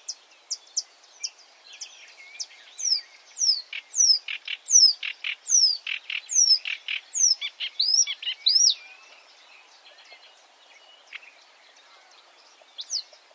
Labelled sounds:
Marsh Warbler (Acrocephalus palustris)
- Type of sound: song